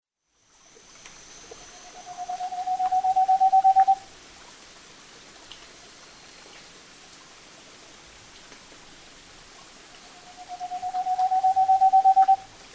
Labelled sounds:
Moustached Antpitta (Grallaria alleni)
- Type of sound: song
- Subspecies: andaquiensis
- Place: Tandayapa Valley, Pichincha, Ecuador
- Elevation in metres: 1800
- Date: 2012-02-05 8:40
- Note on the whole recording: Response to playback, not aggressive response since it took some time for the bird to actually come close. I saw it!